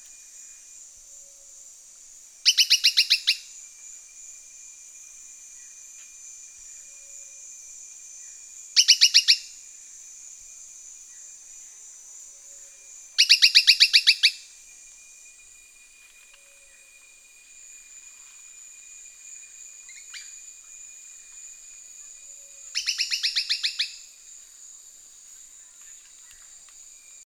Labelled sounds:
Tschudi's Woodcreeper (Xiphorhynchus chunchotambo)
- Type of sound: call